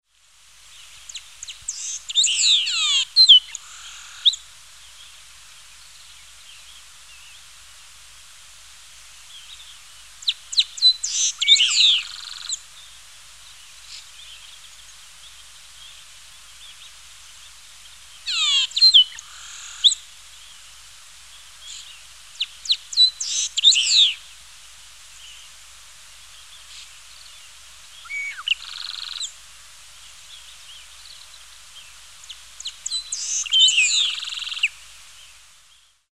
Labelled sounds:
Long-tailed Meadowlark (Leistes loyca)
- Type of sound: song
- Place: PN Lago Puelo, Chubut, Argentina
- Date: 1996-10-22